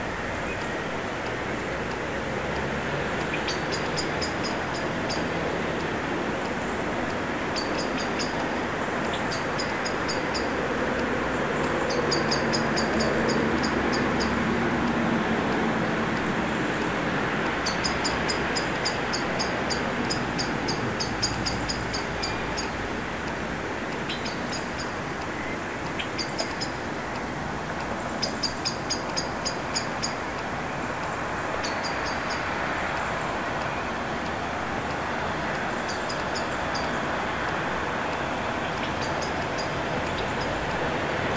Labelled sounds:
Common Blackbird (Turdus merula)
- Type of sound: call